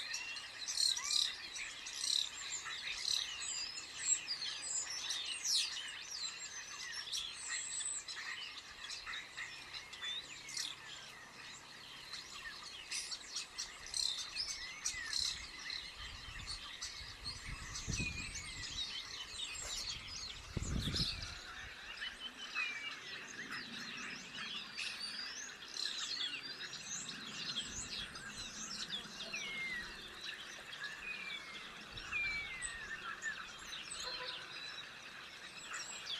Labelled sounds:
Spotless Starling (Sturnus unicolor)